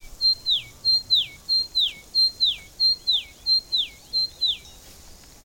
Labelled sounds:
Green-backed Tit (Parus monticolus)
- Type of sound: song
- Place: Kalamuni Top, Munsyari, India
- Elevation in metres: 2700
- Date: 2020-03-12 10:10